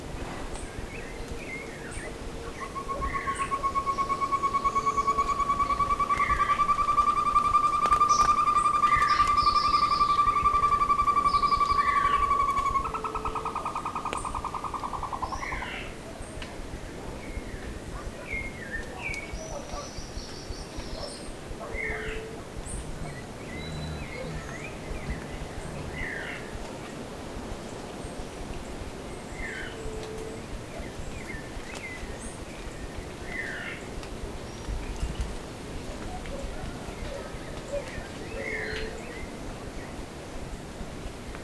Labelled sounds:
Short-tailed Antthrush (Chamaeza campanisona)
- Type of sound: song
- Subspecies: campanisona
- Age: adult
- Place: Guaramiranga, Ceará, Brazil
- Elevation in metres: 1000
- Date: 2023-02-19 07:30